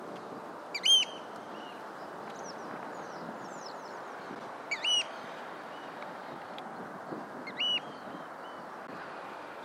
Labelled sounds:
Eurasian Oystercatcher (Haematopus ostralegus)
- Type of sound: flight call
- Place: Kuurne, West-Vlaanderen, Vlaanderen, Belgium
- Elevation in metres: 10
- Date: 2016-06-30 10:00